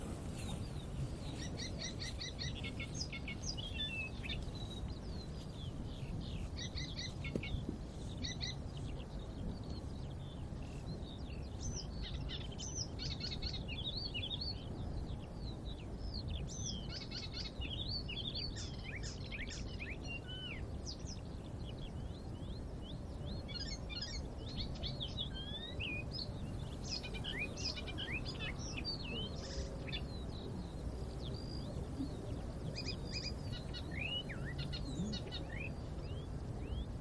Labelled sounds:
Icterine Warbler (Hippolais icterina)
- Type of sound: song
- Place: Region Hannover (near Uetze), Niedersachsen, Germany
- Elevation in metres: 60
- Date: 2021-05-26 18:37
- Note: Tascam DR-05X – recording modified due to strong wind (-4Db). Recorded in bushes within the windpark Katensen. Background noise from wind farm